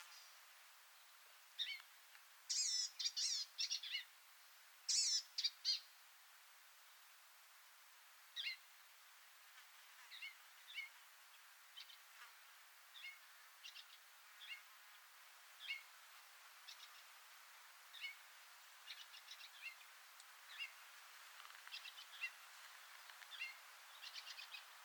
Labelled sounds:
Blue-grey Gnatcatcher (Polioptila caerulea)
- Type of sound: song